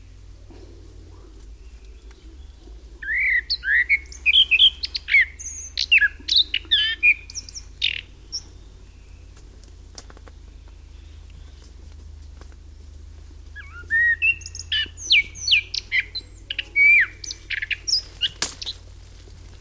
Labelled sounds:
Sichuan Thrush (Zoothera griseiceps)
- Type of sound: song